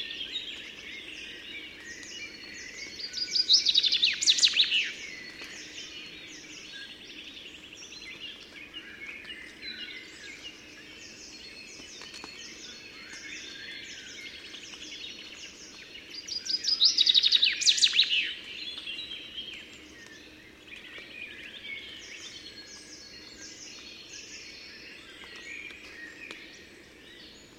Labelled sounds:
Eurasian Wren (Troglodytes troglodytes)
- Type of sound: song